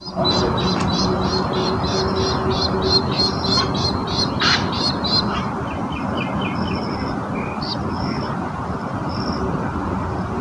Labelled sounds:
Bronze-winged Jacana (Metopidius indicus)
- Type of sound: alarm call, call
- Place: Chennai, Kanchipuram, Tamil Nadu, India
- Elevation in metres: 40
- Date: 2021-06-09 07:30